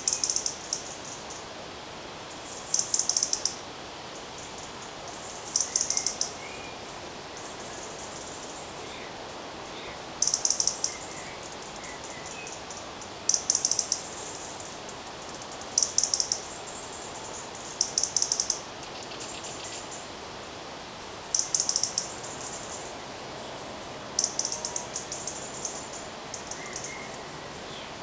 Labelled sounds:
European Robin (Erithacus rubecula)
- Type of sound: call